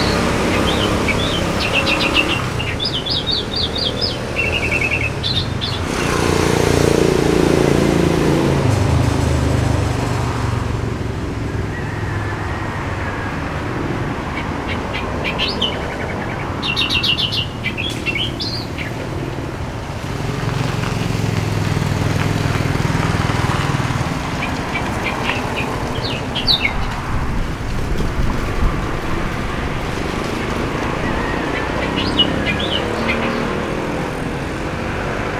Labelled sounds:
Nauru Reed Warbler (Acrocephalus rehsei)
- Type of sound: song